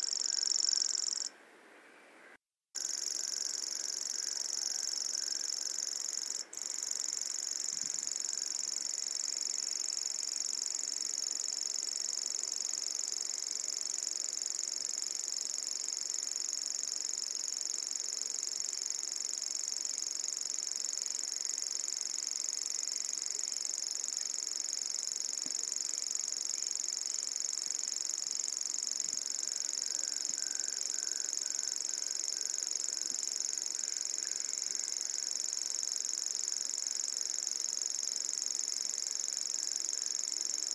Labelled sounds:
Common Grasshopper Warbler (Locustella naevia)
- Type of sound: song